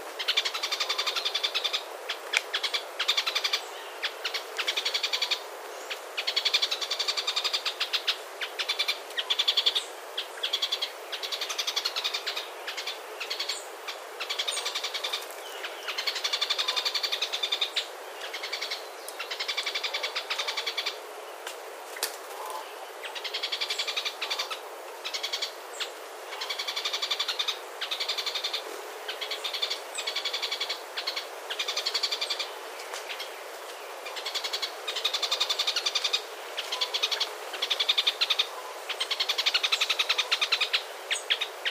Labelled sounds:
Black-capped Antwren (Herpsilochmus atricapillus)
- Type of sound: call
- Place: Santana do Riacho, Minas Gerais, Brazil
- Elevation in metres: 800
- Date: 2016-09-28 08:00